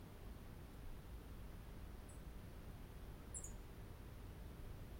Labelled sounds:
Song Thrush (Turdus philomelos)
- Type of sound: nocturnal flight call
- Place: Kleve (near Weeze), Düsseldorf, Nordrhein-Westfalen, Germany
- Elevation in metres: 30
- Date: 2020-03-20 02:39